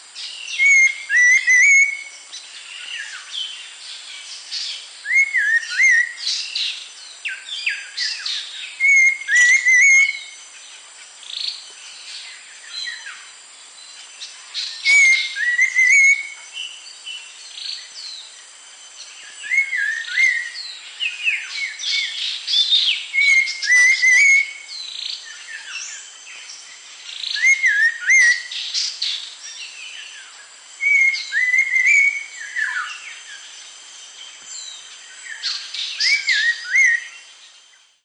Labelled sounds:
Abbott's Babbler (Malacocincla abbotti)
- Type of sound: song